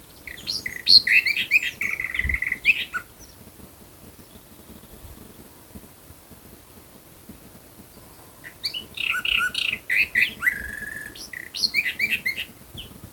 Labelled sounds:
Eastern Orphean Warbler (Curruca crassirostris)
- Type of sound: song
- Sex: male
- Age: adult
- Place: Starigrad, Općina Starigrad, Zadarska županija, Croatia
- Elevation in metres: 10
- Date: 2021-06-12 12:00